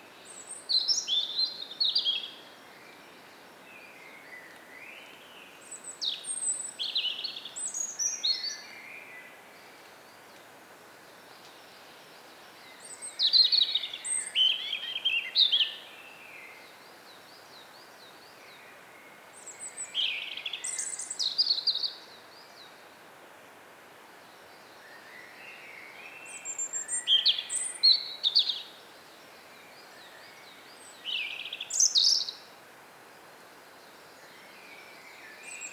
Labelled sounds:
European Robin (Erithacus rubecula)
- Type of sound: song